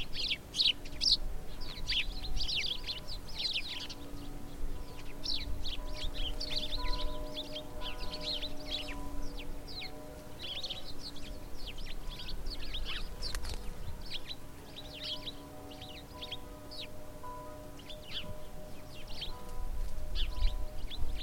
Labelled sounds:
House Sparrow (Passer domesticus)